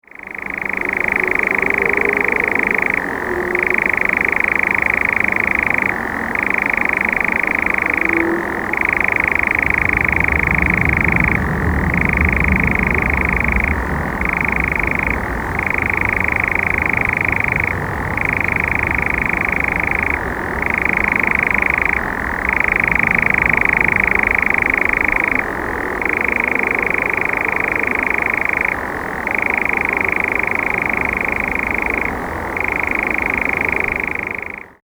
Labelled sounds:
European Nightjar (Caprimulgus europaeus)
- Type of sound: song
- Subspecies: europaeus
- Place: Chobham, Surrey, United Kingdom
- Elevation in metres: 40
- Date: 2013-07-19 21:30